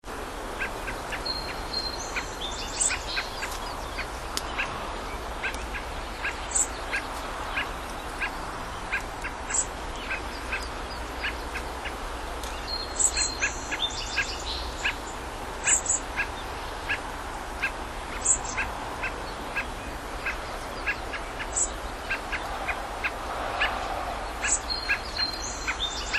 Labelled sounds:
American Robin (Turdus migratorius)
- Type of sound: begging call, call
- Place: Blenkinsop Lake, Victoria, British Columbia, Canada
- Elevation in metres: 60
- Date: 2011-05-11 06:00
- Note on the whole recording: Fledgling calls and adult calls